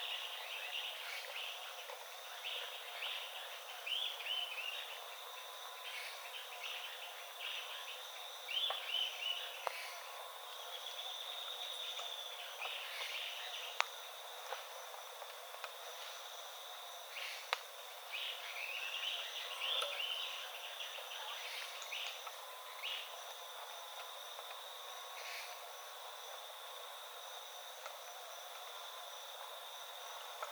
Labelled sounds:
Yungas Tyrannulet (Phyllomyias weedeni)